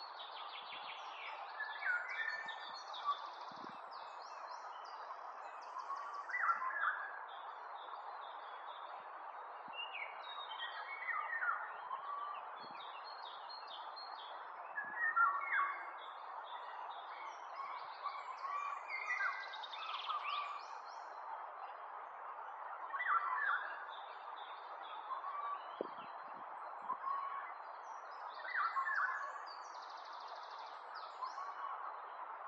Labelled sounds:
Eurasian Golden Oriole (Oriolus oriolus)
- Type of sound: song